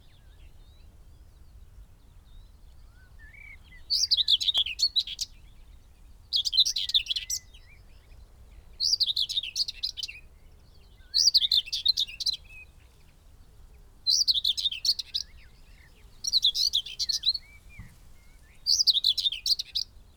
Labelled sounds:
Common Whitethroat (Curruca communis)
- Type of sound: song
- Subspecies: communis
- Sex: male
- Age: adult
- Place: Ryedale District (near Helperthorpe), North Yorkshire, England, United Kingdom
- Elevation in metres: 80
- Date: 2022-06-13 06:44
- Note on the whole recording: Whitethroat song ... dpa 4060s clipped to bag to Zoom H5 ... unattended time edited extended recording ... background noise ... bird visits various song posts before returning ... flight song occasionally